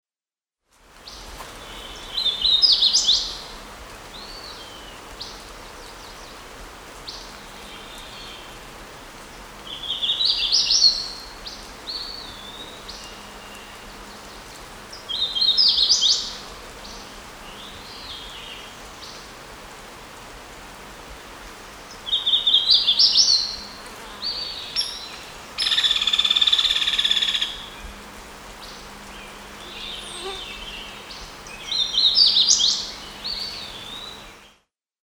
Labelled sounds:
Hooded Warbler (Setophaga citrina)
- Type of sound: song
- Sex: male
- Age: adult
- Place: Lambton Heritage Forest, Lambton County, Ontario, Canada
- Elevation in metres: 180
- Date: 2020-06-09 12:05